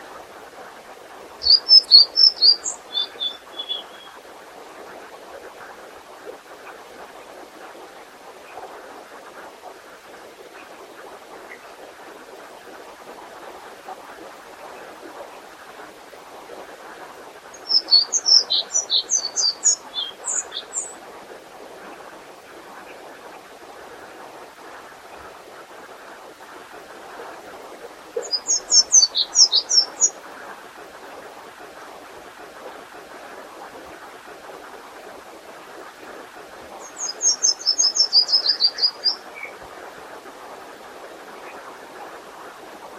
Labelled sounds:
Semicollared Flycatcher (Ficedula semitorquata)
- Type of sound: song